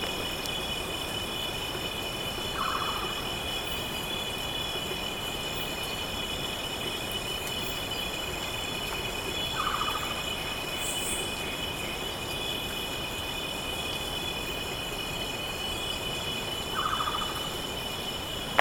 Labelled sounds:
Bornean Frogmouth (Batrachostomus mixtus)
- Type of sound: call
- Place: Paya Maga, Sarawak, Borneo, Malaysia
- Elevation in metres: 870
- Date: 2018-05-06 05:00